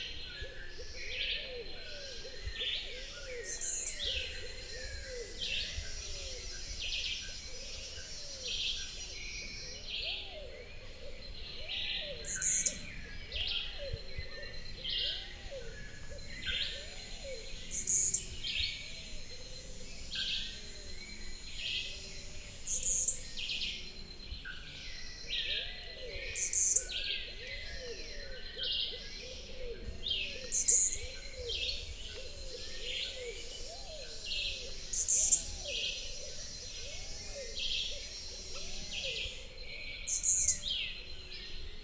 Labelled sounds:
Uniform Finch (Haplospiza unicolor)
- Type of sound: song